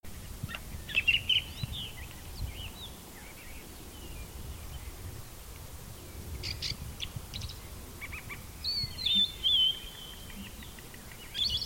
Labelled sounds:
Mocking Cliff Chat (Thamnolaea cinnamomeiventris)
- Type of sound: song
- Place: Grahamstown, Western District, Eastern Cape, South Africa
- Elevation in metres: 600
- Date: 2015-09-06 15:30
- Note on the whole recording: Male bird seen singing from a large rock on the edge of a quarry. The female joins in towards the end of the sound clip